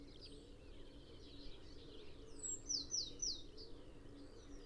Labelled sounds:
Eurasian Blue Tit (Cyanistes caeruleus)
- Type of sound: call
- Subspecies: obscurus
- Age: adult
- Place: Ryedale District, (near Weaverthorpe), North Yorkshire, England, United Kingdom
- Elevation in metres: 110
- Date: 2020-04-30 05:42